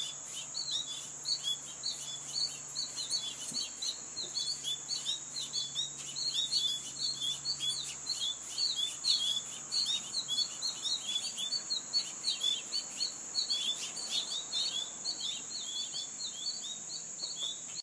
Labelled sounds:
American Goldfinch (Spinus tristis)
- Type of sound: begging call